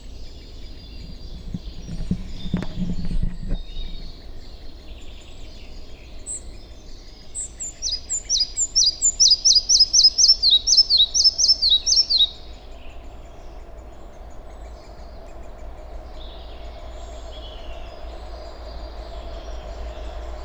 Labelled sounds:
Red-breasted Flycatcher (Ficedula parva)
- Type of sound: song